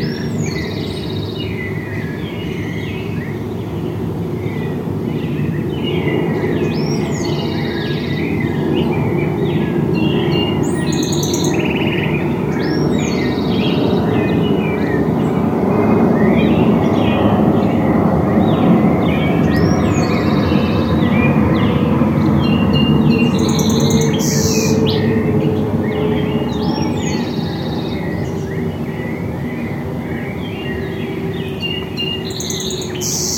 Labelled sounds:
Song Sparrow (Melospiza melodia)
- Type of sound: song